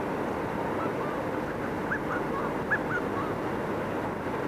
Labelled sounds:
Common Cuckoo (Cuculus canorus)
- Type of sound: nocturnal flight call
- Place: Plaça Vila VNG - Catalunya, Spain
- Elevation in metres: 20
- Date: 2022-04-14 05:10
- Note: NocMig in the Catalan Coast. Alarm call